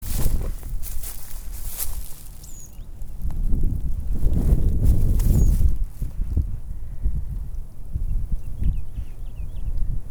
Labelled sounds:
Red-throated Pipit (Anthus cervinus)
- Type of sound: flight call
- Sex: male
- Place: Noyabrsk, Gorod Noyabr'sk, Yamalo-Nenetskiy, Russian Federation
- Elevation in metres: 90
- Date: 2018-06-04 10:30